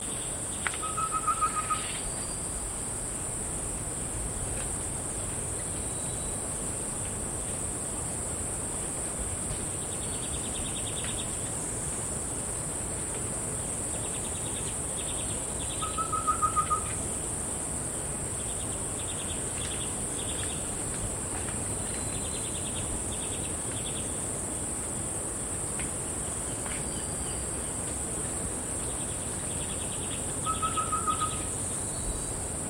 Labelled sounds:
Crescent-chested Babbler (Cyanoderma melanothorax)
- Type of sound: song
- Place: Java; Cibodas, Indonesia
- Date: 1998-04-10
- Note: Previously published on AVoCet as AV5619. Certainty: 100%. ID determined by: not seen calling but bird seen in vicinity; matches XC cuts. GPS: Estimate from GoogleEarth